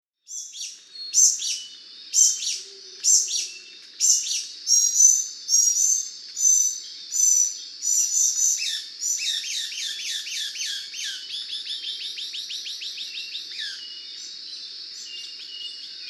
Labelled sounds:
Carmiol's Tanager (Chlorothraupis carmioli)
- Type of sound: song
- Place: Las Heliconias Lodge, Alajuela, Costa Rica
- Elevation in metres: 800
- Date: 2010-03-25 06:00